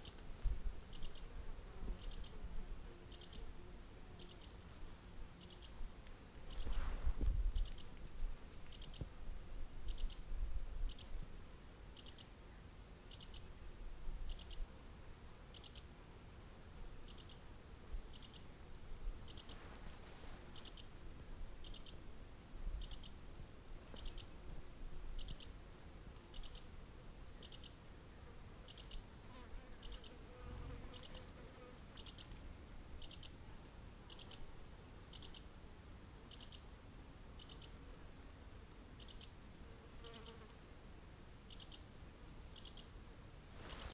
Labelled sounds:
Lesser Violetear (Colibri cyanotus)
- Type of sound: call